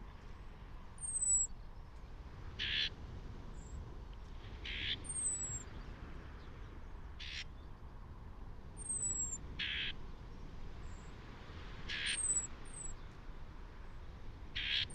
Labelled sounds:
Common Whitethroat (Curruca communis)